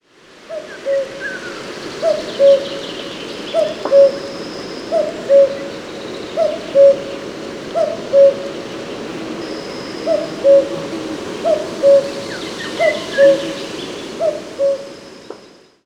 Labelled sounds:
Common Cuckoo (Cuculus canorus)
- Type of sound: song
- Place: Tullgarn, Södertälje Municipality, Stockholms län, Sweden
- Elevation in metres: 10
- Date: 2020-06-06 10:30